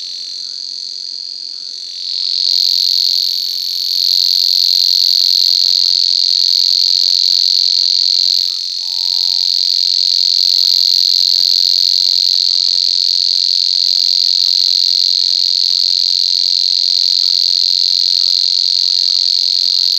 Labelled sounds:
Savi's Warbler (Locustella luscinioides)
- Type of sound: song